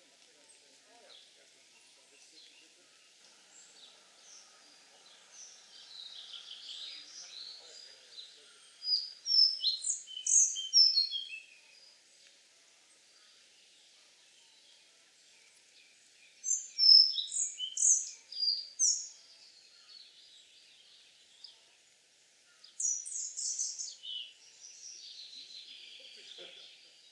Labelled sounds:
Collared Flycatcher (Ficedula albicollis)
- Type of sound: song